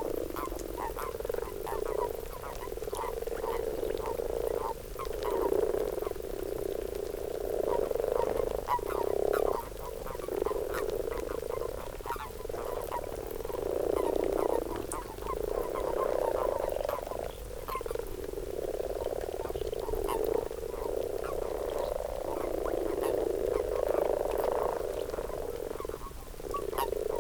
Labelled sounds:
Common Frog (Rana temporaria)
- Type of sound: advertisement call